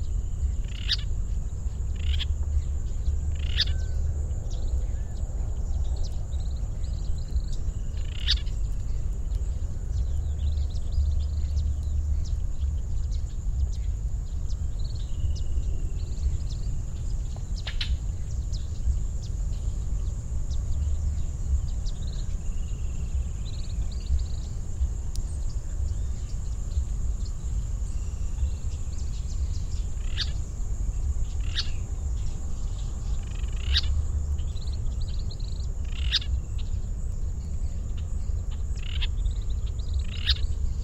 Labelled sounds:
White-throated Flycatcher (Empidonax albigularis)